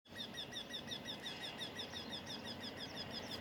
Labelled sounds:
Eurasian Wryneck (Jynx torquilla)
- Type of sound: song
- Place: San Giovanni in Fiore, Province of Cosenza, Calabria, Italy
- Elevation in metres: 1000
- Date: 2024-04-04 11:31